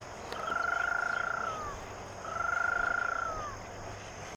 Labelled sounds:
Ash-throated Crake (Mustelirallus albicollis)
- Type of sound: song
- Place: Londrina, Paraná, Brazil
- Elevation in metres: 380
- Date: 2017-04-11 09:08